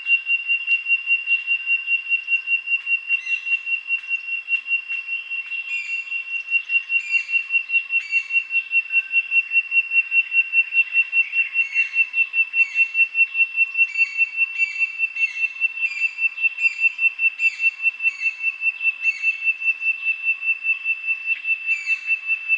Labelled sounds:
Olive-green Camaroptera (Camaroptera chloronota)